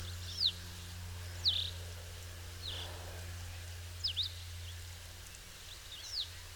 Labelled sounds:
Long-billed Pipit (Anthus similis)
- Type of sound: song
- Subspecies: captus
- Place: Emek HaMayanot, Yizrael, North District, Israel
- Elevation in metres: 260
- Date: 2019-04-07 09:00